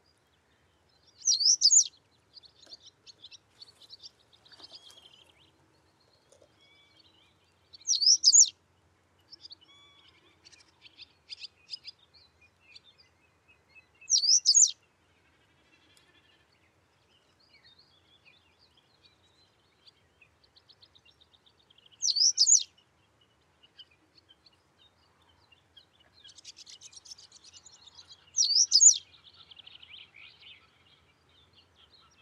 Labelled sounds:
Citrine Wagtail (Motacilla citreola)
- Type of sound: song